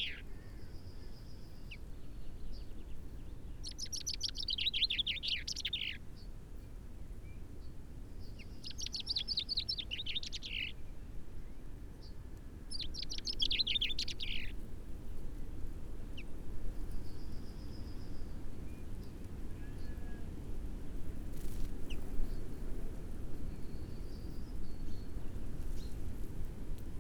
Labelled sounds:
Common Chaffinch (Fringilla coelebs)